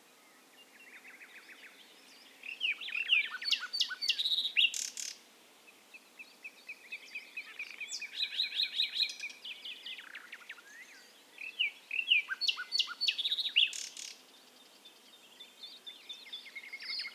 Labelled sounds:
Common Nightingale (Luscinia megarhynchos)
- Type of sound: song